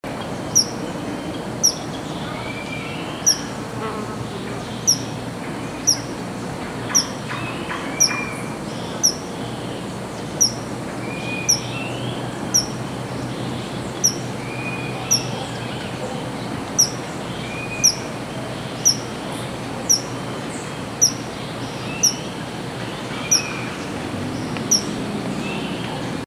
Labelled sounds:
Crowned Woodnymph (Thalurania colombica)
- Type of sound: call
- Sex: male
- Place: La Selva, Sarapiqui, Heredia, Costa Rica
- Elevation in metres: 70
- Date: 2019-07-19 07:00